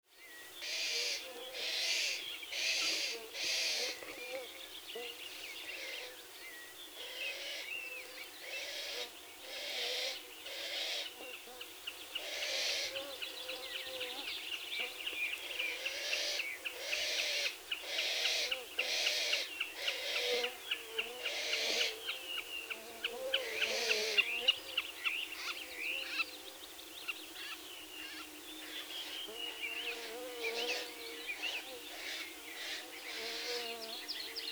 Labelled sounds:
Common Snipe (Gallinago gallinago)
- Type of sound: alarm call, song
- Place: Hornborgasjön, Västra Götalands län, Sweden
- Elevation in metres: 120